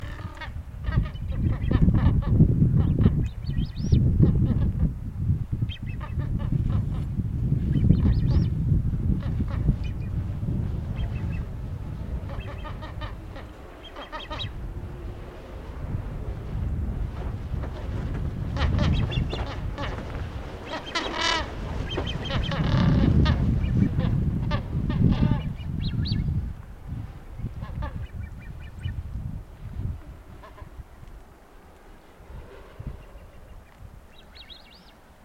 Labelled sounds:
Upland Goose (Chloephaga picta)
- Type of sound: call
- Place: Primavera, Tierra del Fuego, Región de Magallanes y de la Antártica Chilena, Chile
- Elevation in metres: 90
- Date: 2017-04-04 09:27
- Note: Vocalizations made while the birds were in flight. The birds were approaching when the recording begins, flew directly over me at a height of about 30 meters, and then landed roughly 200 meters away. Equipment: Sony PCM-M10 and a Sennheiser ME67. Edits to the file: trimmed at both ends and normalized to -3 dB